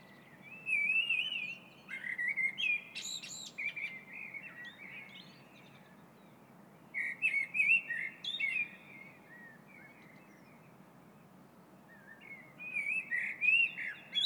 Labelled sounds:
Common Blackbird (Turdus merula)